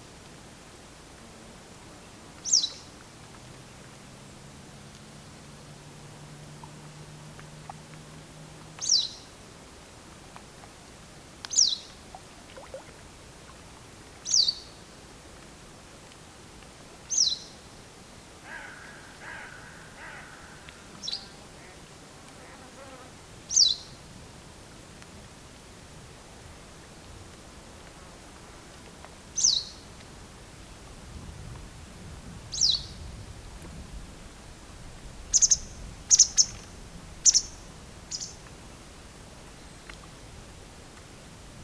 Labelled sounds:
White Wagtail (Motacilla alba)
- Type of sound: call